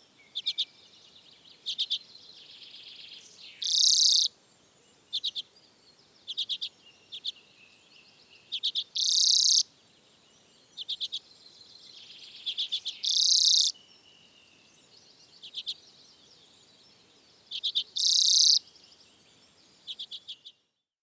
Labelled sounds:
Lesser Redpoll (Acanthis cabaret)
- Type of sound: song